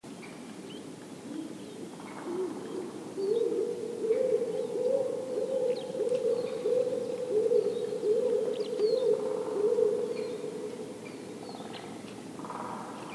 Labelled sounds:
Stock Dove (Columba oenas)
- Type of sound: song
- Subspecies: oenas
- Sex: male
- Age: adult
- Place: Gmina Augustów (near Augustów), augustowski, podlaskie, Poland
- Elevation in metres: 120
- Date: 2022-03-13 06:00